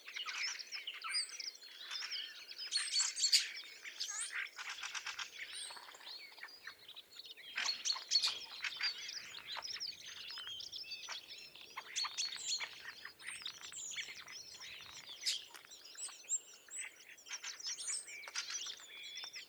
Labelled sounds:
Common Starling (Sturnus vulgaris)
- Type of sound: song